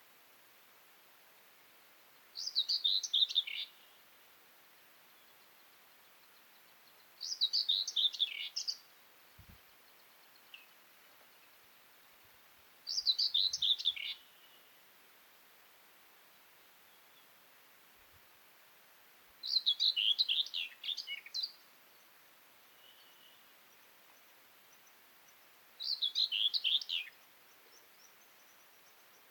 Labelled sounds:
Common Whitethroat (Curruca communis)
- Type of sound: song